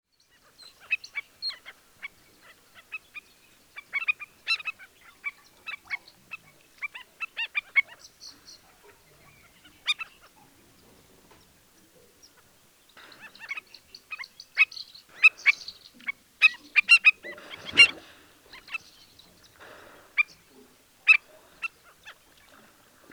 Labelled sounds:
African Skimmer (Rynchops flavirostris)
- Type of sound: call
- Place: Kazinga Channel near Mweya, Queen Elizabeth II National Park, Western Region, Uganda
- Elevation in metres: 900
- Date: 2018-07-27 10:45
- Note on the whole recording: calls from a flock of several dozen birds that were flushed off a sand bank and were flying around our boat